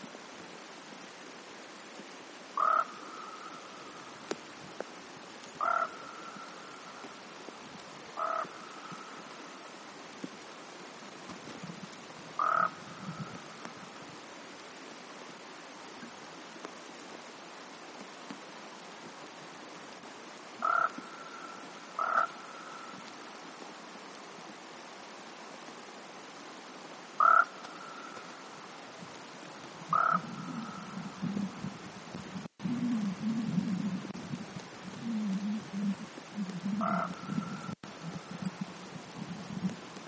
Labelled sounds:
Northern Raven (Corvus corax)
- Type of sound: call